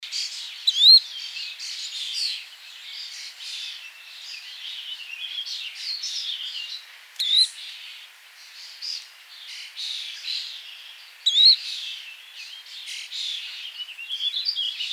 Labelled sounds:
Yellow-bellied Flycatcher (Empidonax flaviventris)
- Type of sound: call
- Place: Montrose Point Bird Sanctuary, Chicago, Cook County, Illinois, United States
- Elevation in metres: 180
- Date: 2016-05-28 07:58